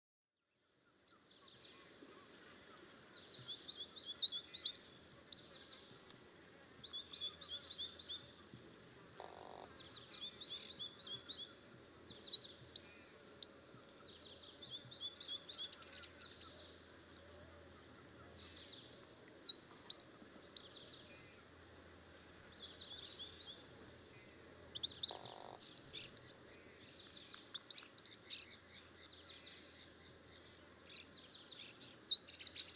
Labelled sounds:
White-naped Xenopsaris (Xenopsaris albinucha)
- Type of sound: song
- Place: San Jose de las Salinas, Córdoba, Argentina
- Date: 2013-10-25 09:00
- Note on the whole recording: Also: Many-colored Chaco finch